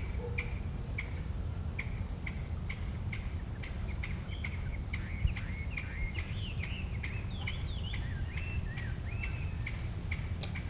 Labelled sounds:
Taiwan Bamboo Partridge (Bambusicola sonorivox)
- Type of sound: alarm call